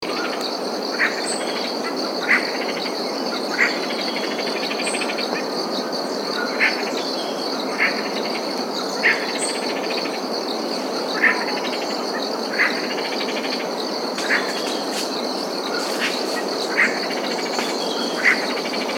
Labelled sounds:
White-hooded Babbler (Gampsorhynchus rufulus)
- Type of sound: call
- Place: Mishmi, nr Chidu (km10-12), Arunachal Pradesh, India
- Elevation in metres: 650
- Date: 2013-04-07 07:27
- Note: Small flock with other bamboo specialists. Same birds as on XC157728